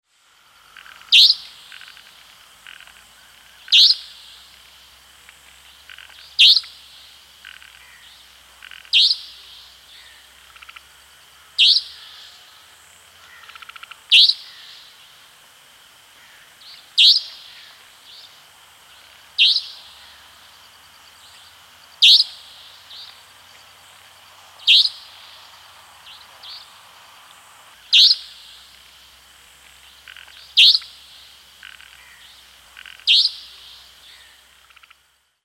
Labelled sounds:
Savanna Nightjar (Caprimulgus affinis)
- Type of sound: song
- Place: Rawal Lake, Pakistan
- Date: 2001-06-14